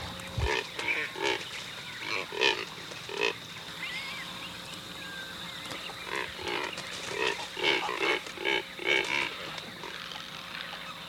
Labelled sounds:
Neotropic Cormorant (Nannopterum brasilianum)
- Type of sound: call
- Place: Transpantaneira, Mato Grosso, Brazil
- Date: 2005-07-28 07:45
- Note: ID certainty 100%. (Archiv. tape 376 side B track 8 seq. C)